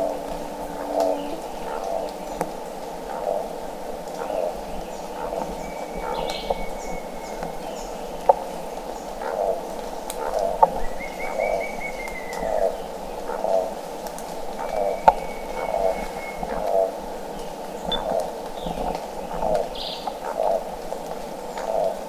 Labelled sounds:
Spot-billed Toucanet (Selenidera maculirostris)
- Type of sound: call